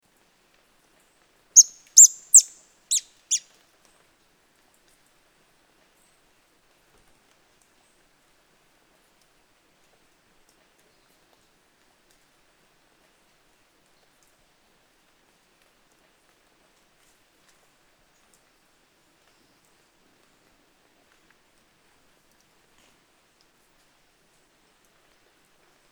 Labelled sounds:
Orange-crested Flycatcher (Myiophobus phoenicomitra)
- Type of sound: call, song
- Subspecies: phoenicomitra
- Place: Puerto Minero, Zamora-Chinchipe, Ecuador
- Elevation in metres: 1400
- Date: 2012-04-07 07:30
- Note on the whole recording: natural vocalization from one of a pair of birds moving a mid-level through dense foothill forest. The calls at the end of the cut were typically given only as the bird was changing perches